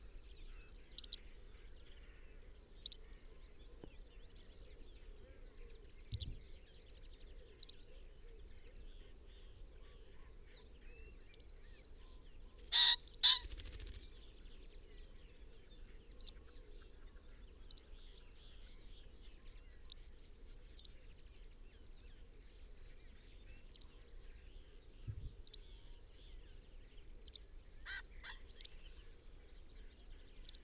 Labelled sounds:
White Wagtail (Motacilla alba)
- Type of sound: call, flight call
- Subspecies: yarrellii
- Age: adult
- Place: Ryedale District (near West Lutton), North Yorkshire, England, United Kingdom
- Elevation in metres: 100
- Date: 2020-04-12 06:49
- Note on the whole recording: Pied wagtail call ... dpa 4060s in parabolic to MixPre 3 ... not filtered ... background noise